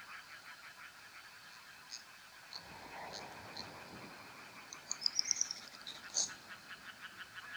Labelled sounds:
Great Snipe (Gallinago media)
- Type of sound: flight call, song
- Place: Rogliano, Haute-Corse, Corse, France
- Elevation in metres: 0
- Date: 2023-05-03 01:00